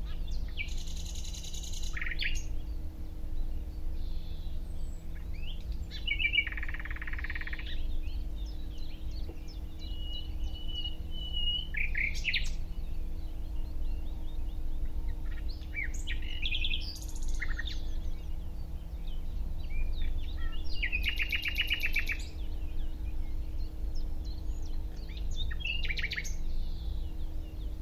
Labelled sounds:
Common Nightingale (Luscinia megarhynchos)
- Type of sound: song